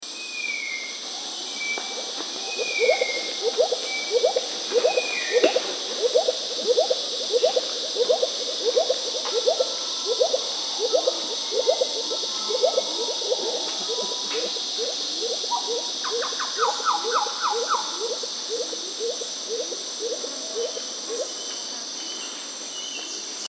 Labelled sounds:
Claret-breasted Fruit Dove (Ptilinopus viridis)
- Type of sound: song
- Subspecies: geelvinkianus
- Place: Biak, Papua Barat (West Papua), Indonesia
- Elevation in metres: 120
- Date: 2013-07-16 8:54